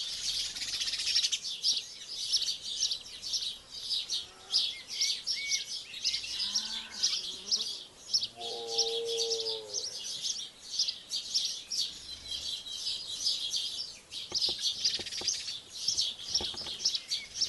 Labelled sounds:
House Sparrow (Passer domesticus)